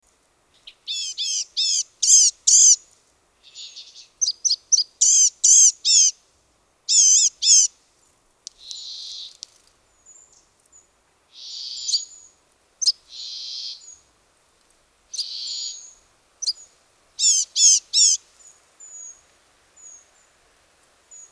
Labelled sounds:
Blue-grey Gnatcatcher (Polioptila caerulea)
- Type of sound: call, song
- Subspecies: caesiogaster
- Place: Lucayan Estates, West Grand Bahama, Bahamas
- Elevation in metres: 10
- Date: 2016-05-16 16:30
- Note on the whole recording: song(?) and calls from a male bird moving low in dense palmetto under open pine forest